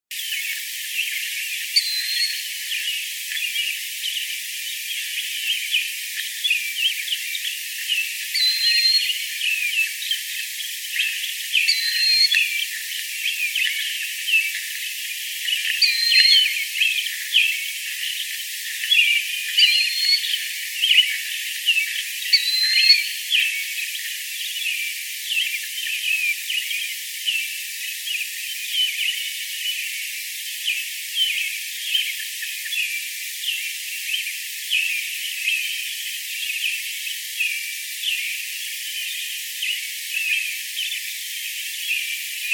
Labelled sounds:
Killdeer (Charadrius vociferus)
- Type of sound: call
- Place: Parque Nacional Basaseachi, Chihuahua, Mexico
- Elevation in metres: 2300
- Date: 2006-07-20 6:00